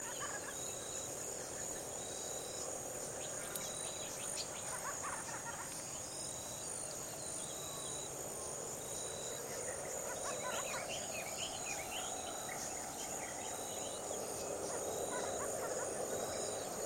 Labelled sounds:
Simple Greenbul (Chlorocichla simplex)
- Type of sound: call, song
- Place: Track W of R82. Farmbush. Near Odumase Abrafo. Near Kakum NP., Ghana
- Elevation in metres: 140
- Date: 2017-11-23 17:00